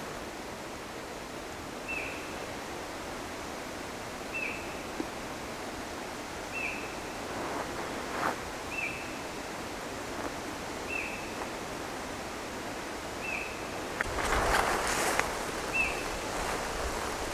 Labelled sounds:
Eurasian Bullfinch (Pyrrhula pyrrhula)
- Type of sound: call